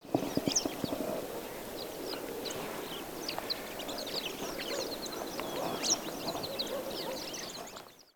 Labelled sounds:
Western Yellow Wagtail (Motacilla flava)
- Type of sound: call
- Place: Salekhard, Priuralsky District, Yamalo-Nenetskiy, Russian Federation
- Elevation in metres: 10
- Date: 2018-06-07 16:00